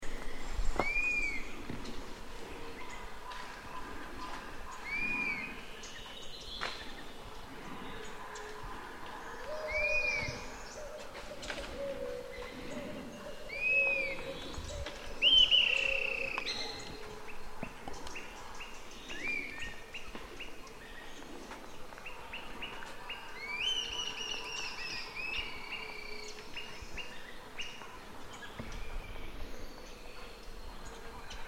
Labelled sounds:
Dusky-capped Flycatcher (Myiarchus tuberculifer)
- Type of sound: song
- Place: Guamuchil, Nayarit, Mexico
- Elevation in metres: 358
- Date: 2014-03-20 07:50
- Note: Capomo trees and subdeciduos middle forest. Steep hills recording made with marantz PMD661 and Sennheizer unidrectional ME67 microphone recording made during the WHP survey